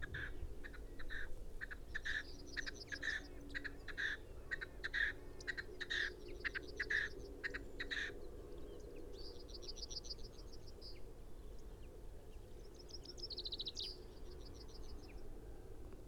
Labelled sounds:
Red-legged Partridge (Alectoris rufa)
- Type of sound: song
- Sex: male
- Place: Ryedale District (near West Lutton), North Yorkshire, England, United Kingdom
- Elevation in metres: 100
- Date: 2015-03-15 07:20
- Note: Red-legged partridge song ... not filtered ... parabolic